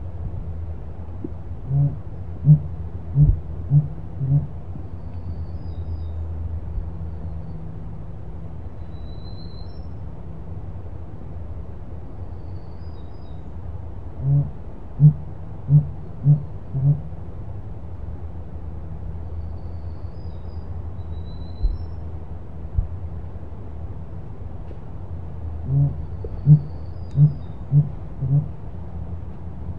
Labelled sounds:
Sooty Grouse (Dendragapus fuliginosus)
- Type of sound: song
- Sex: male
- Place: Mt Walker, Jefferson County, Washington, United States
- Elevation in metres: 800
- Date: 2021-05-05 10:00
- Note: male display booming; background birds may be Hermit x Townsend's Warblers